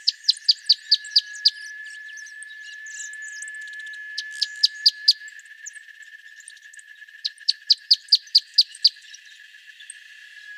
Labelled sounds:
Bolivian Earthcreeper (Tarphonomus harterti)